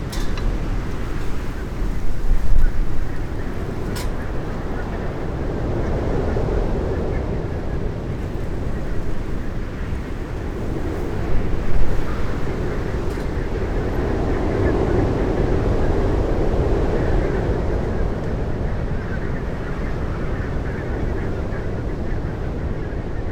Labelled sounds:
Barnacle Goose (Branta leucopsis)